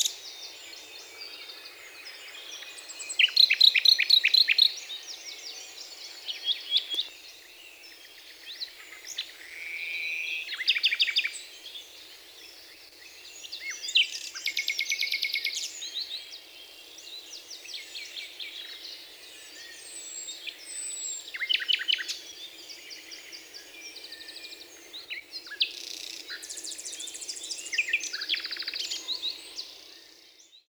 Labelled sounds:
Common Nightingale (Luscinia megarhynchos)
- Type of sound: song